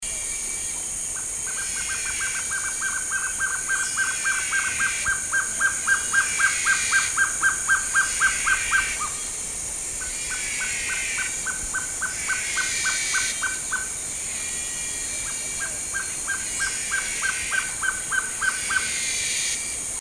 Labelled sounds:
Gartered Trogon (Trogon caligatus)
- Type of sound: song
- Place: El Paujil ProAves reserve, Colombia
- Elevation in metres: 250